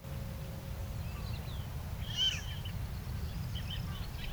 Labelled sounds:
Marbled Duck (Marmaronetta angustirostris)
- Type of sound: call
- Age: adult
- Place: Fuente de Piedra (Laguna), Spain
- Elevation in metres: 420
- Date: 2023-02-15 10:00